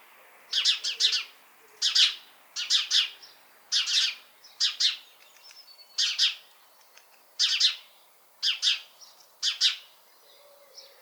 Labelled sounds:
House Sparrow (Passer domesticus)
- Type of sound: song